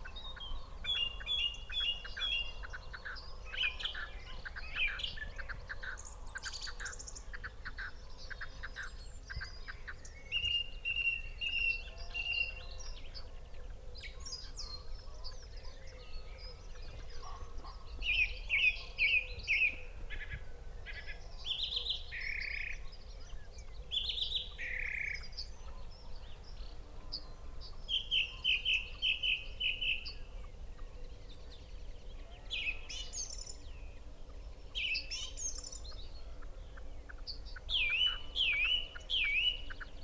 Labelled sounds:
Song Thrush (Turdus philomelos)
- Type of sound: song